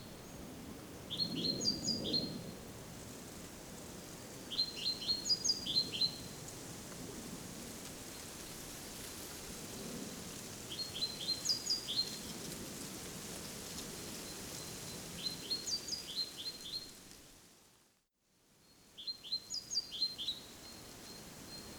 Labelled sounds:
Great Tit (Parus major)
- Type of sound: song